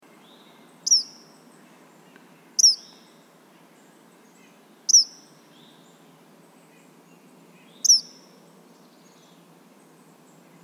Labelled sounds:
Eastern Kingbird (Tyrannus tyrannus)
- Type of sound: call
- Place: Beaver Brook Great Meadow, Hollis, Hillsborough County, New Hampshire, United States
- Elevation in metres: 60
- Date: 2019-08-02 08:30